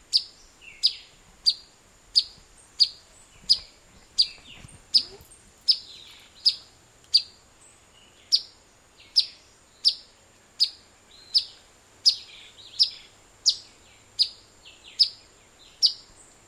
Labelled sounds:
Swainson's Warbler (Limnothlypis swainsonii)
- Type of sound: call